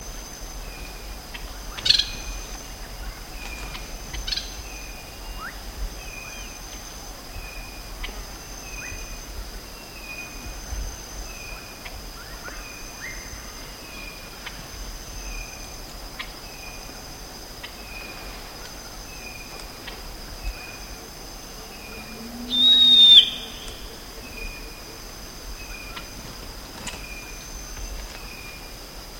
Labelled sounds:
Buru Golden Bulbul (Hypsipetes mysticalis)
- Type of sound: song
- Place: Indonesia: Buru; Barat Mada area (-3.25, 126.15), Indonesia
- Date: 1998-12-24
- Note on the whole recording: Previously published on AVoCet as AV4147. Certainty: 100%. ID determined by: not specifically indicated; recordist normally sees birds recorded and indicates if any question; fairly similar to XC 42281, from Buru. GPS: rough estimate from Google Earth. Common name now Southern Golden Bulbul narration sounds slow